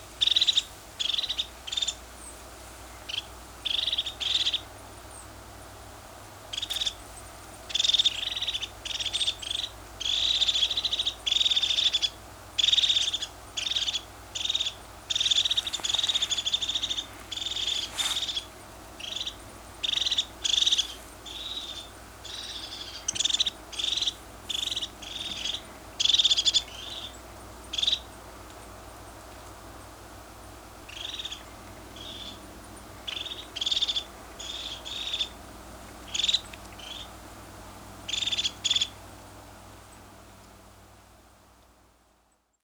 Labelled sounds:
European Crested Tit (Lophophanes cristatus)
- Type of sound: alarm call